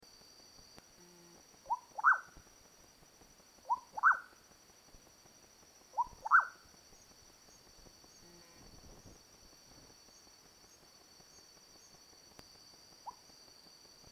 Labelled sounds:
Pauraque (Nyctidromus albicollis)
- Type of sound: call
- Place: Parque Estadual Mata dos Godoy, Brazil
- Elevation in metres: 520
- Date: 2011-07-11